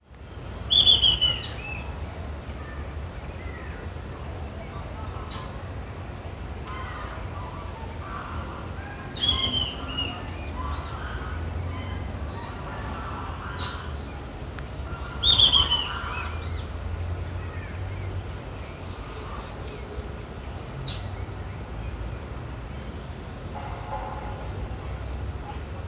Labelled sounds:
Scaled Woodcreeper (Lepidocolaptes squamatus)
- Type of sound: song
- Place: Parque das Águas, São Lourenço, Minas Gerais, Brazil
- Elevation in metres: 900
- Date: 2023-02-24 12:20